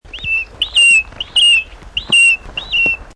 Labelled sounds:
Red-crowned Crane (Grus japonensis)
- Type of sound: call
- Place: Brykin Bor, Spasskiy rayon, Ryazanskaya oblast', Russian Federation
- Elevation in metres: 150
- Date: 2014-06-15 09:00